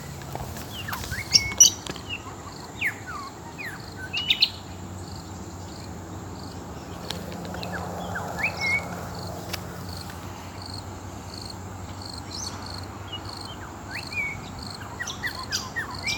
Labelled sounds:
Australasian Figbird (Sphecotheres vieilloti)
- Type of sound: song
- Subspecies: vieilloti
- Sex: male
- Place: Aspley, Brisbane City, Queensland, Australia
- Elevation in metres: 30
- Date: 2020-11-18 05:44